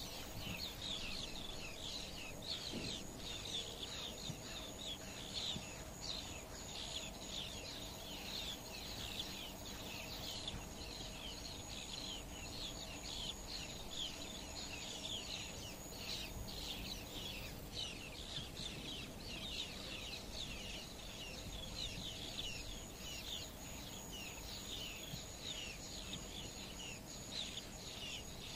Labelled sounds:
Whiskered Tern (Chlidonias hybrida)